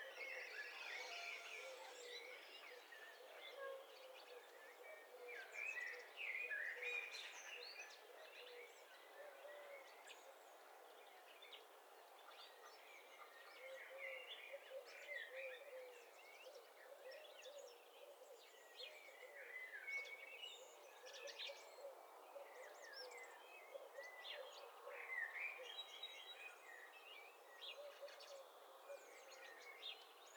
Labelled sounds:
Common Blackbird (Turdus merula)